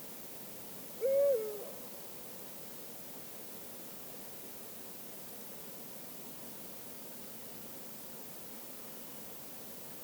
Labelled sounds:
Eurasian Eagle-Owl (Bubo bubo)
- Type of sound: song